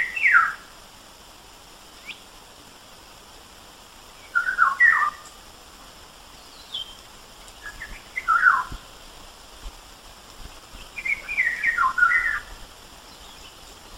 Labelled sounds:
Eurasian Golden Oriole (Oriolus oriolus)
- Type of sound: song